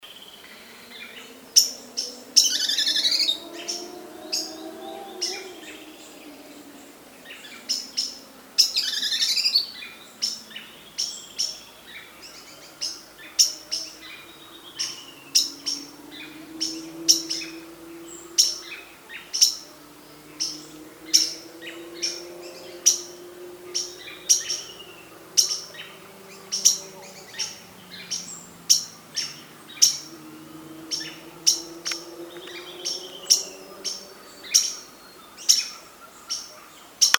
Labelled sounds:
Rufous-breasted Leaftosser (Sclerurus scansor)
- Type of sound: call
- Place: Itatiaia National Park (near Itamonte), Itamonte, Minas Gerais, Brazil
- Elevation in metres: 1700
- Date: 2015-01-25 10:40